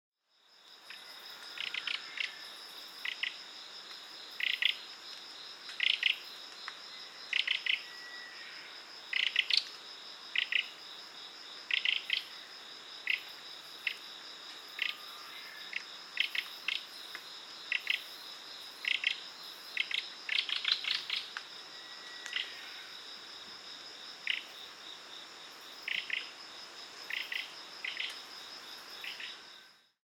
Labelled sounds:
Okinawa Robin (Larvivora namiyei)
- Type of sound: call
- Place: Yambaru area, Okinawa, Japan
- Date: 2015-05-28 16:00